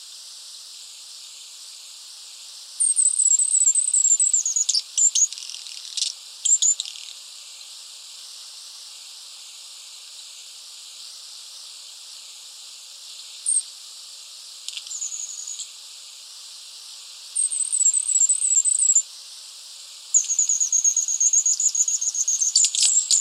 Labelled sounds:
Green-backed Firecrown (Sephanoides sephaniodes)
- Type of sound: song